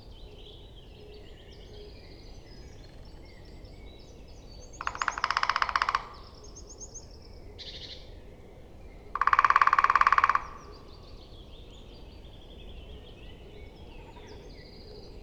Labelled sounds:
Lesser Spotted Woodpecker (Dryobates minor)
- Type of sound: drumming